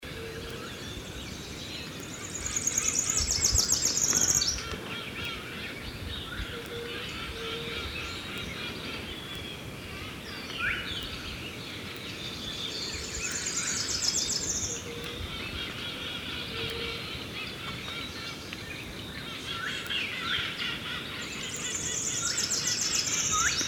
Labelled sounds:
Tropical Parula (Setophaga pitiayumi)
- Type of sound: song
- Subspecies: pacifica
- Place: AM Ecuador Loja: Tambo Negro 10 km E Macará
- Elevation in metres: 650
- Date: 1991-02-05